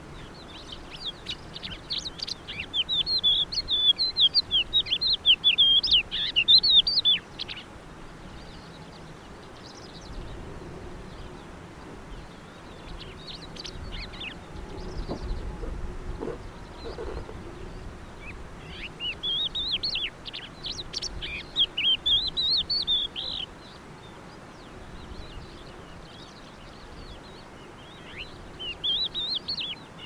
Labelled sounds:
Thekla's Lark (Galerida theklae)
- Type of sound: song
- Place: Llanos de Tabernas (near Tabernas), Almería, Andalusia, Spain
- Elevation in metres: 500
- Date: 2013-04-27 19:30